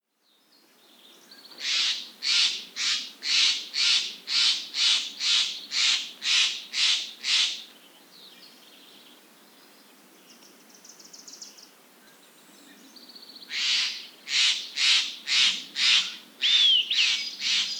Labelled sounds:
Steller's Jay (Cyanocitta stelleri)
- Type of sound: call
- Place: Atascadero, Cerro Alto Campground, San Luis Obispo County, California, United States
- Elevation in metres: 300
- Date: 2020-05-14 6:35